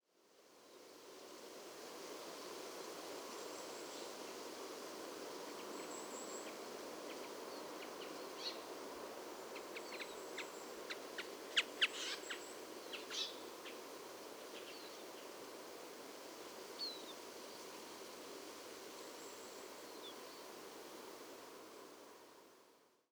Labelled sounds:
Brambling (Fringilla montifringilla)
- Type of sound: call, flight call
- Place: Hällögern; Västerbotten, Sweden
- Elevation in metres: 0
- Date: 2023-09-17 06:00